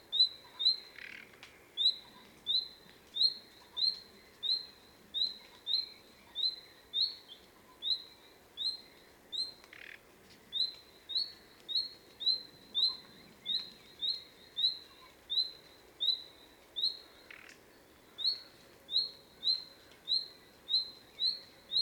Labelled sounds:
Common Nightingale (Luscinia megarhynchos)
- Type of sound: alarm call